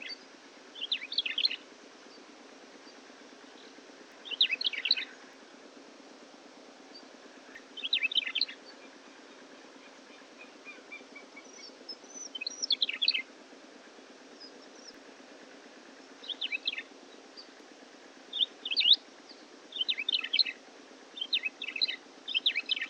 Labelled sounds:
Tawny-headed Swallow (Alopochelidon fucata)
- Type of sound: song
- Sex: male
- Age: adult
- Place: Pouso Redondo, Santa Catarina, Brazil
- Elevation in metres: 360
- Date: 2022-05-12 11:00